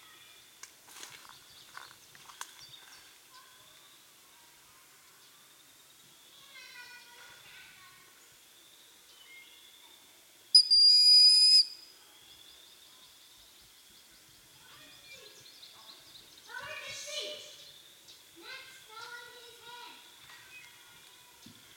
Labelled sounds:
Broad-winged Hawk (Buteo platypterus)
- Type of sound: call